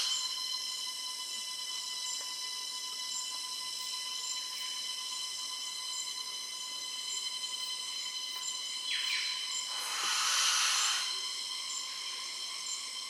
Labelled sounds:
Tan-capped Catbird (Ailuroedus geislerorum)
- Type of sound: song